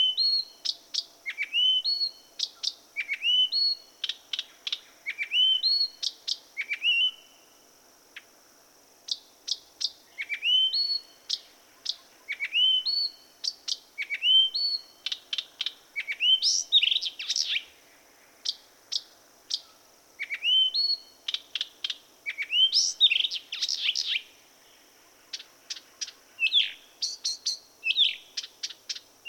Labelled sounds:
Blyth's Reed Warbler (Acrocephalus dumetorum)